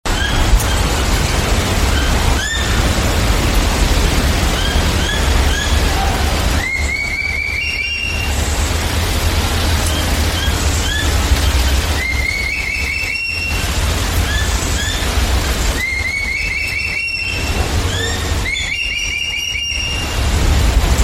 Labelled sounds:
Changeable Hawk-Eagle (Nisaetus cirrhatus)
- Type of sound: call
- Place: badureliya western province, Sri Lanka
- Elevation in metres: 30
- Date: 2020-10-18 10:30